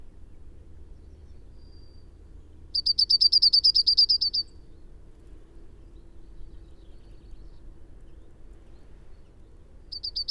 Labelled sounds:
Yellowhammer (Emberiza citrinella)
- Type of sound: song
- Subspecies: citrinella
- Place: Great Britain (near Helperthorpe), North Yorkshire, England, United Kingdom
- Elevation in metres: 80
- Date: 2019-02-18 06:32